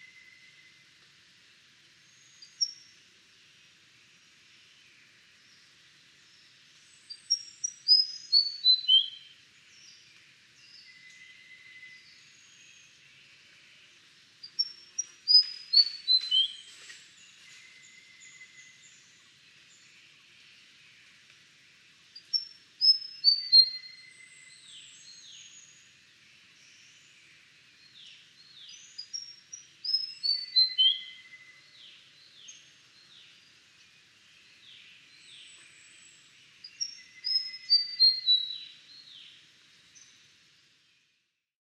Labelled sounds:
White-throated Fantail (Rhipidura albicollis)
- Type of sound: song